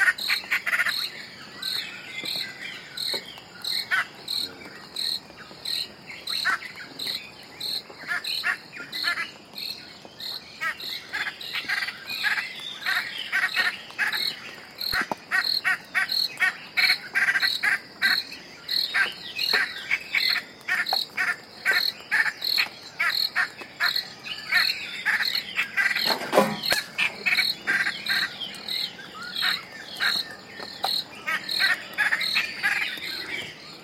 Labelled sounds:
Yellow-bellied Greenbul (Chlorocichla flaviventris)
- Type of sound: call